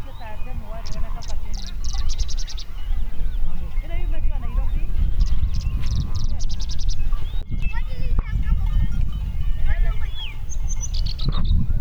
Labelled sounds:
Singing Bush Lark (Mirafra cantillans)
- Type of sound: song